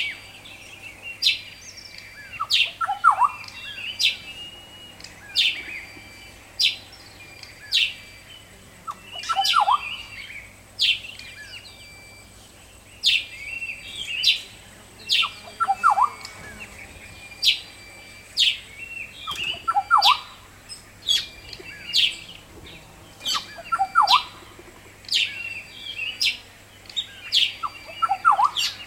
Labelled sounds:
Black-headed Oriole (Oriolus larvatus)
- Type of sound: song